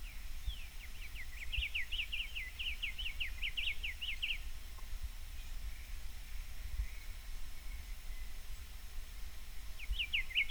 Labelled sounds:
Diademed Tanager (Stephanophorus diadematus)
- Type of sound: song